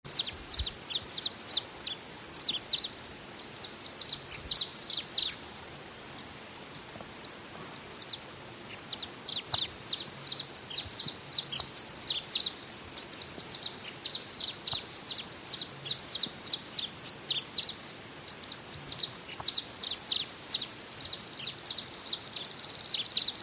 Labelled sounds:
Glossy Flowerpiercer (Diglossa lafresnayii)
- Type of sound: song
- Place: RNA El Mirador, Génova, Quindío, Colombia
- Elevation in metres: 3700
- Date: 2007-06-01